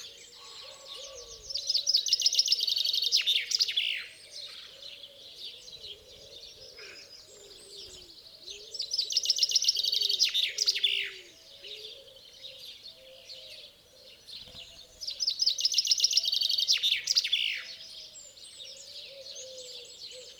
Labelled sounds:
Common Chaffinch (Fringilla coelebs)
- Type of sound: song